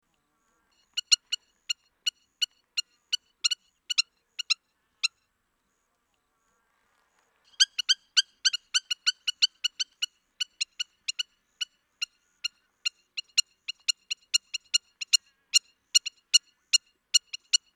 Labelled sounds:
Spur-winged Lapwing (Vanellus spinosus)
- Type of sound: call
- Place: Bilen Lodge, Ethiopia
- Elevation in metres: 800
- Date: 2014-12-22 16:00
- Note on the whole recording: calls from a trio of birds at the edge of a seasonal wetland and overgrazed grassland